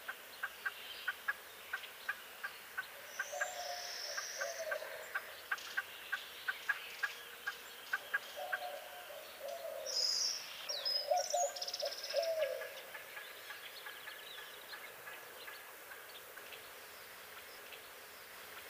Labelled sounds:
Cactus Wren (Campylorhynchus brunneicapillus)
- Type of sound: call